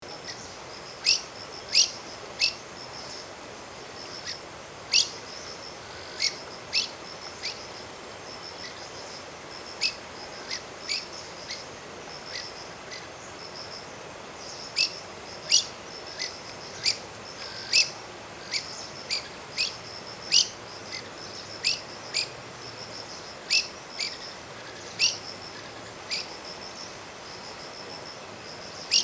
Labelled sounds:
Rufous Babbler (Argya subrufa)
- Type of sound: call
- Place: Nilambur, Malappuram, Kerala, India
- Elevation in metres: 40
- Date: 2013-10-21 10:25